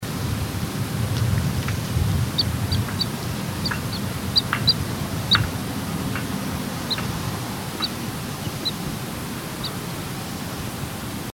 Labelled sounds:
Little Stint (Calidris minuta)
- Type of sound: call
- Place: Falsterbo, Sweden
- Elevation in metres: 0
- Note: Tape ref. 1B_42-46